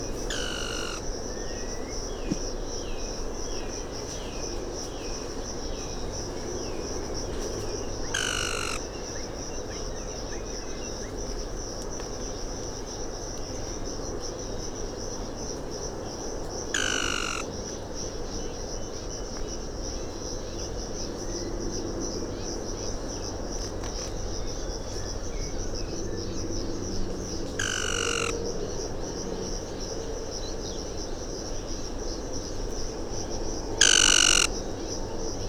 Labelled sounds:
Northern Bentbill (Oncostoma cinereigulare)
- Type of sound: song
- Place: Chemuyil predio el venado Tulum, Quintana Roo, Mexico
- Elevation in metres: 10
- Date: 2018-06-29 08:30